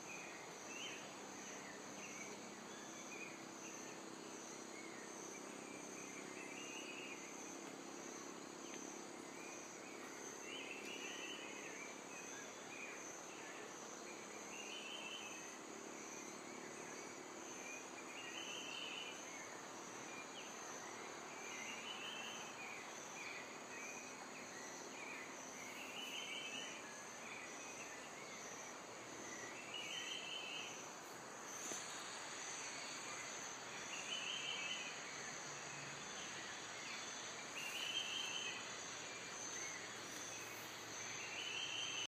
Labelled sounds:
Bright-rumped Attila (Attila spadiceus)